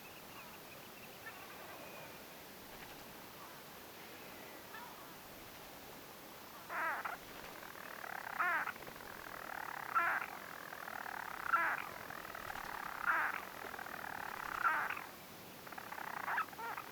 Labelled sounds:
European Storm Petrel (Hydrobates pelagicus)
- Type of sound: call
- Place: The Observatory, Skokholm, Pembrokeshire, Wales, United Kingdom
- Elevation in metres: 40
- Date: 2022-07-14 23:37
- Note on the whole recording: Autonomous recording. Recorder left at the base of a stone wall. No edits